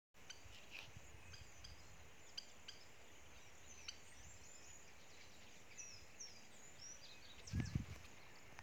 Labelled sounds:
Spur-winged Lapwing (Vanellus spinosus)
- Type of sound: call, flight call
- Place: Rubondo island NP, Tanzania
- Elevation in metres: 1300
- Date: 2019-09-09 18:46
- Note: two individuals near the shore